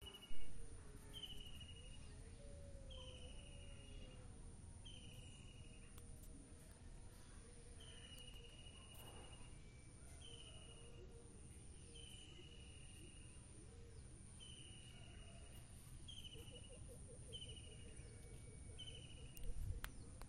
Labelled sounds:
White-throated Kingfisher (Halcyon smyrnensis)
- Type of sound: call
- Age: adult
- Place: Karnataka, India
- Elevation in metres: 22
- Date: 2019-05-22 07:00